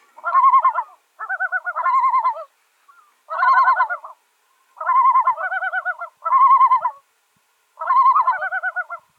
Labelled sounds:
Yellow-billed Loon (Gavia adamsii)
- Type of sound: duet
- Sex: female, male
- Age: adult
- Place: Toolik Field Station, North Slope, Alaska, United States
- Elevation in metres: 750
- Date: 2021-07-23 11:25